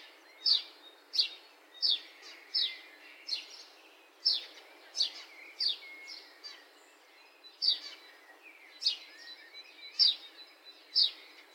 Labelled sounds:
House Sparrow (Passer domesticus)